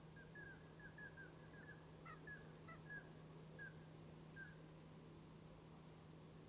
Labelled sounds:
Common Scoter (Melanitta nigra)
- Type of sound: nocturnal flight call
- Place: Elvington, York, England, United Kingdom
- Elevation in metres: 10
- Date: 2023-04-06 23:00